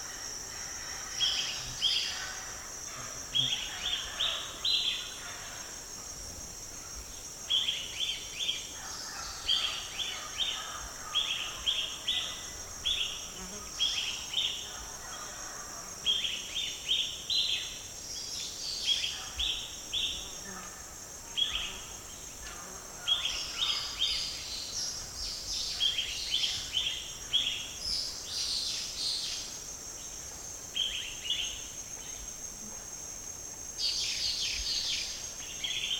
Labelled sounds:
Yellow-throated Flycatcher (Conopias parvus)